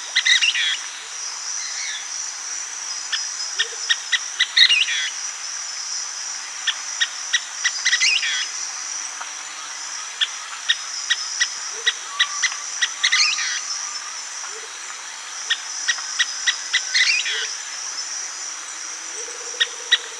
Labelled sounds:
Grey-capped Flycatcher (Myiozetetes granadensis)